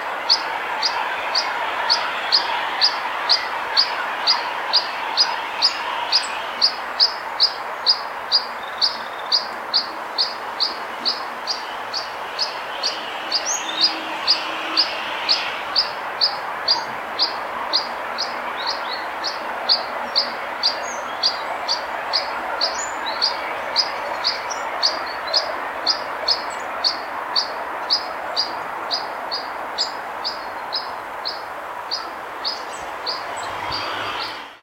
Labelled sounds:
European Pied Flycatcher (Ficedula hypoleuca)
- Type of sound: call